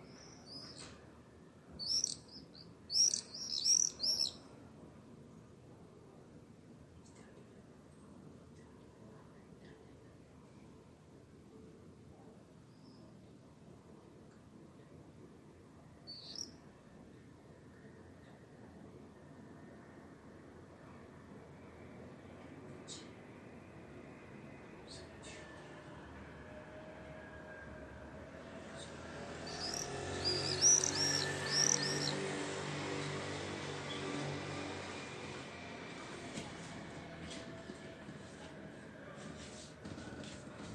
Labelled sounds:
Common Swift (Apus apus)
- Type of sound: duet